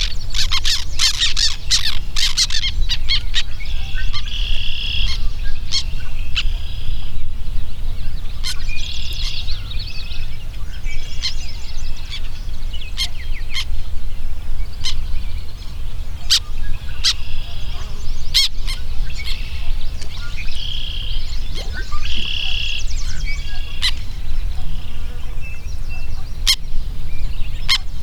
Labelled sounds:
Black Tern (Chlidonias niger)
- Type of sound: call